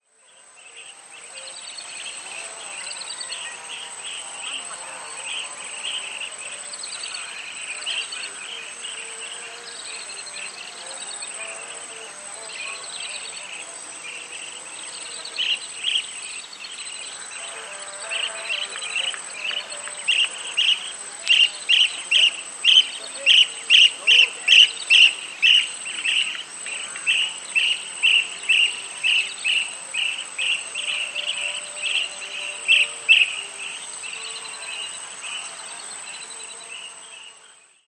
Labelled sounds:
Blue-tailed Bee-eater (Merops philippinus)
- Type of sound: flight call
- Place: Baitussalam, Kabupaten Aceh Besar, Aceh, Indonesia
- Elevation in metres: 0
- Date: 2019-10-22 17:30